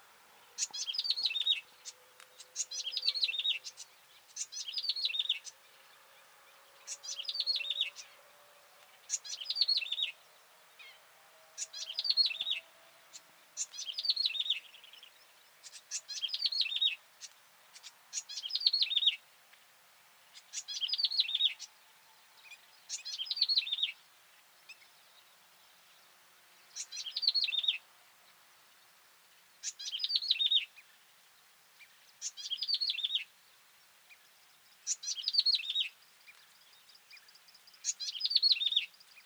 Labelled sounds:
Yellow-bellied Prinia (Prinia flaviventris)
- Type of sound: song